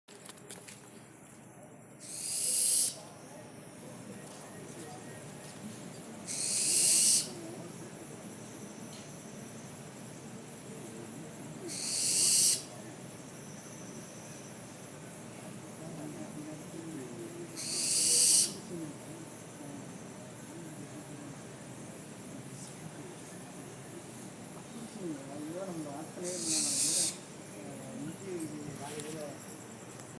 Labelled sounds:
Eastern Barn Owl (Tyto javanica)
- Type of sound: call
- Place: Tiruchirappalli, Tamil Nadu, India
- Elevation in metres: 90
- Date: 2018-04-06 21:00